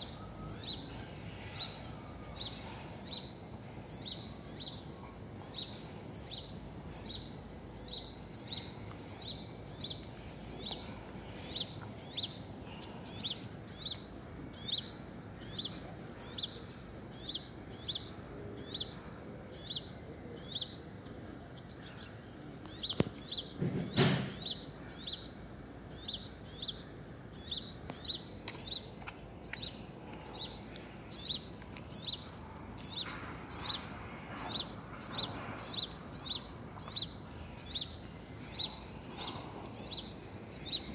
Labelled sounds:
Olive-backed Sunbird (Cinnyris jugularis)
- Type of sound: song